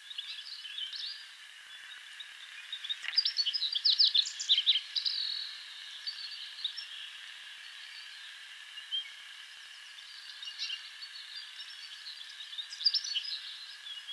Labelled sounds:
Lawrence's Goldfinch (Spinus lawrencei)